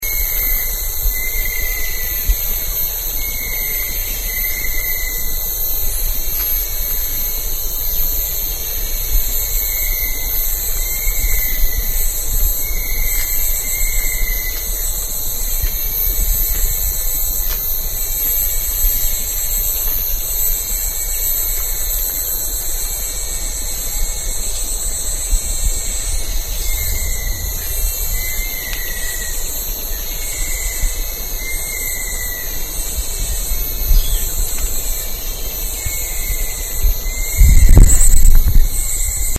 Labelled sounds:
Little Tinamou (Crypturellus soui)
- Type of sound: song
- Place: Rio Claro, Doradal, Antioquia, Colombia
- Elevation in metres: 1500
- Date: 2009-07-04 09:00